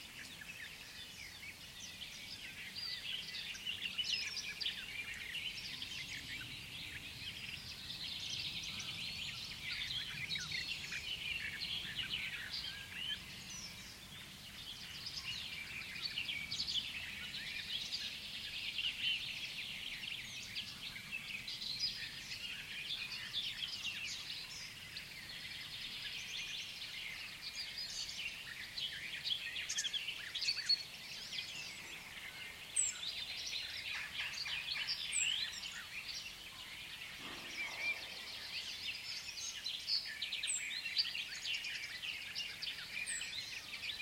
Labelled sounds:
Red-backed Shrike (Lanius collurio)